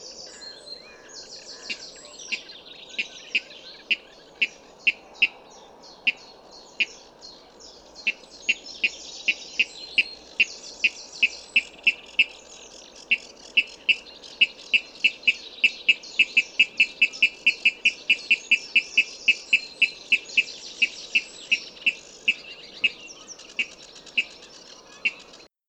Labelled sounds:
Water Rail (Rallus aquaticus)
- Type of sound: song